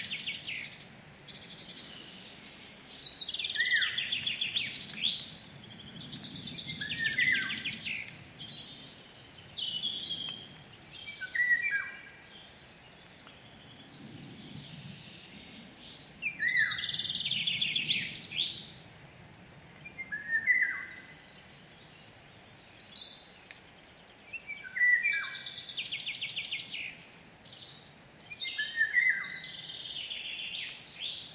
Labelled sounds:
Eurasian Golden Oriole (Oriolus oriolus)
- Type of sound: song